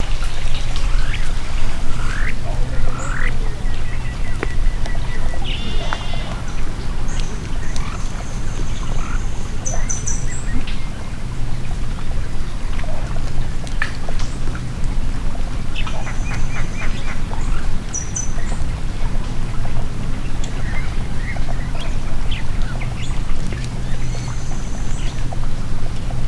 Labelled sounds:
White-fronted Plover (Charadrius marginatus)
- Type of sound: call
- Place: Antsiranana Urban, Antsiranana Province, Madagascar
- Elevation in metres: 0
- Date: 2021-02-22 10:35